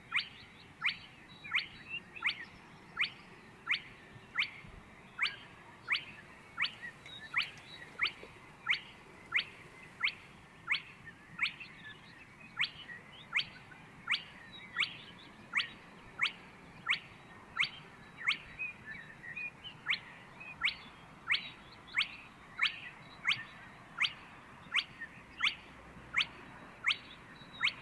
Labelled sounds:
Spotted Crake (Porzana porzana)
- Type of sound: song